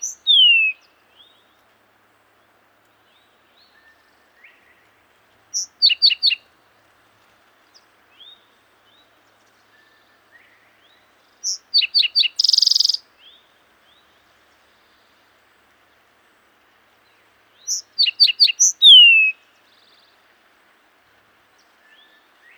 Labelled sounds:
Eastern Towhee (Pipilo erythrophthalmus)
- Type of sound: song